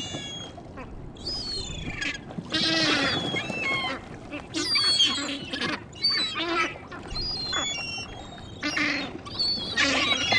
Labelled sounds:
Caspian Gull (Larus cachinnans)
- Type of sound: Call